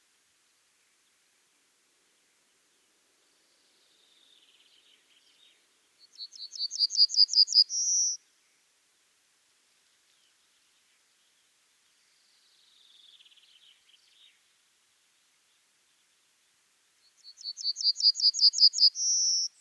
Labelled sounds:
Yellowhammer (Emberiza citrinella)
- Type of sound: song